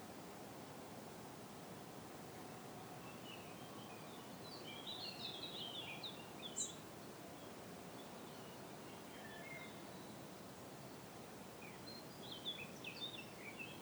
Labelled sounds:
Spotted Flycatcher (Muscicapa striata)